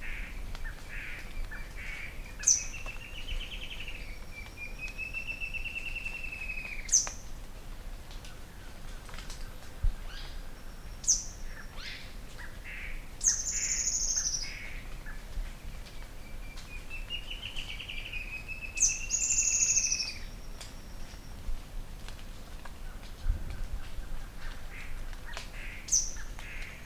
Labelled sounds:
Ornate Stipplethroat (Epinecrophylla ornata)